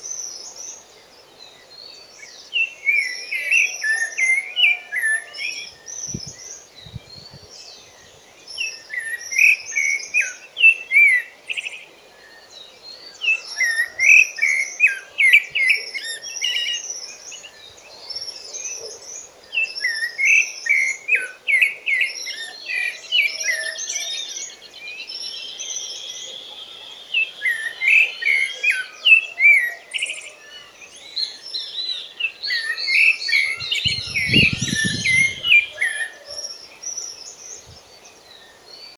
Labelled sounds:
Rufous-bellied Thrush (Turdus rufiventris)
- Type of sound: song